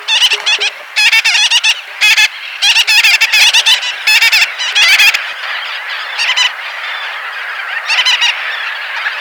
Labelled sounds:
Gull-billed Tern (Gelochelidon nilotica)
- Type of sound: flight call
- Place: Lansargues, Hérault, Occitanie, France
- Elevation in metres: 0
- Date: 2017-05-17 21:30